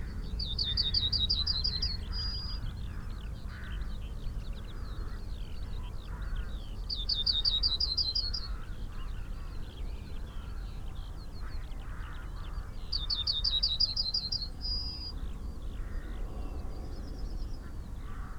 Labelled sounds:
Yellowhammer (Emberiza citrinella)